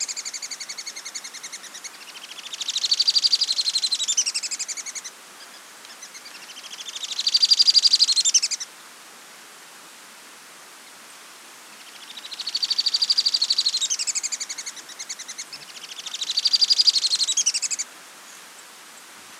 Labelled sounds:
Black-throated Thistletail (Asthenes harterti)
- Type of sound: song